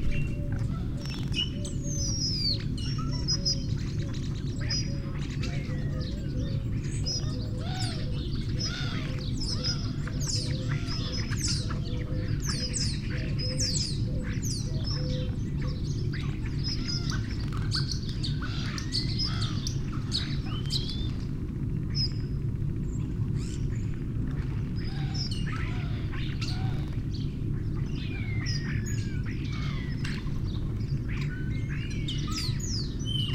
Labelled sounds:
Common Starling (Sturnus vulgaris)